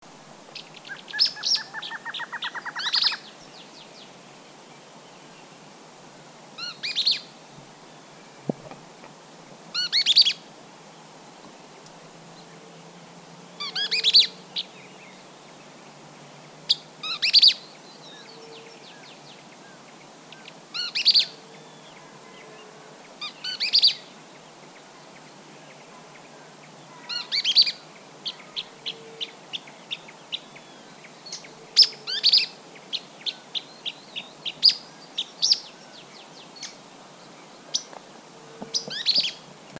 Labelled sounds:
Mouse-colored Tyrannulet (Phaeomyias murina)
- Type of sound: call, song
- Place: Inhambupe, Bahia, Brazil
- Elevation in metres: 200
- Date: 2014-03-19 6:00
- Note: FCF0810 - Fonoteca Casa da Floresta